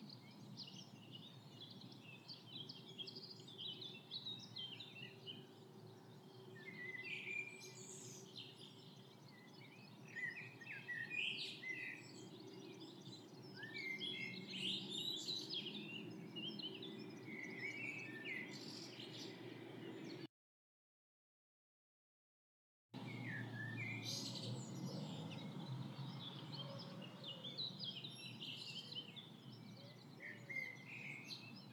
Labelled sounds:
Common Blackbird (Turdus merula)
- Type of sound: song